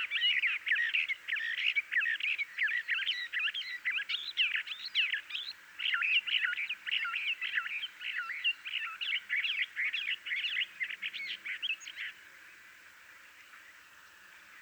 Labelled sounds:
Bendire's Thrasher (Toxostoma bendirei)
- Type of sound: song